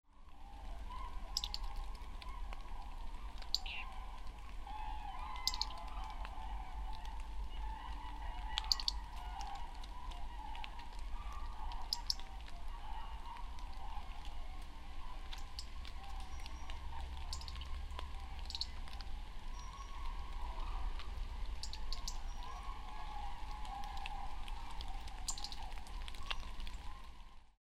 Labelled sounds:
European Robin (Erithacus rubecula)
- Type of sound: call
- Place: Akcja Siemianowka Bird Ringing Station (near Siemianowka), Podlaskie Voivodeship, Poland
- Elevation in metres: 150
- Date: 2020-10-14 05:30